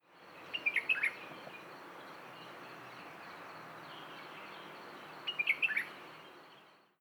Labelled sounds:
White-eared Bulbul (Pycnonotus leucotis)
- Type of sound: call
- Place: Minab, Hormozgan Province, Iran
- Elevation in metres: 40
- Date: 2019-12-04 06:30
- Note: Same bird as XC512479. High-pass filtered (1000Hz, 6dB)